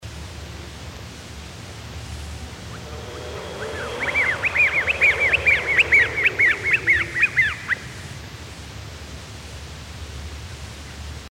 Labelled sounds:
Jameson's Snipe (Gallinago jamesoni)
- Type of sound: call, song
- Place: Pichincha: Loma Yanayacu Polylepis forest, Volcán Pichincha, Ecuador
- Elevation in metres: 3700
- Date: 1996-12-27